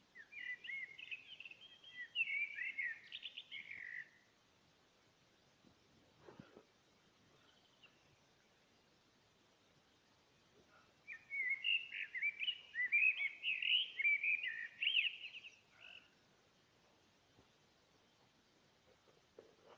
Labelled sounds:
Common Blackbird (Turdus merula)
- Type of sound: song